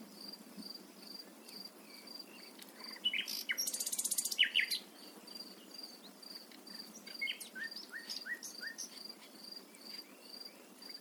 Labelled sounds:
Common Nightingale (Luscinia megarhynchos)
- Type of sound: Song